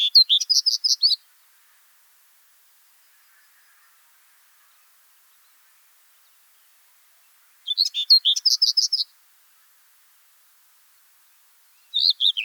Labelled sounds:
Common Whitethroat (Curruca communis)
- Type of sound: song